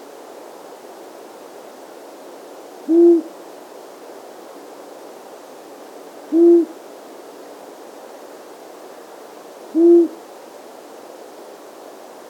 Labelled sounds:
Long-eared Owl (Asio otus)
- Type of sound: song